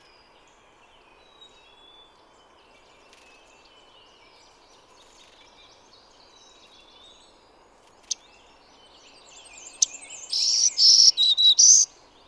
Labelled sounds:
Black-throated Green Warbler (Setophaga virens)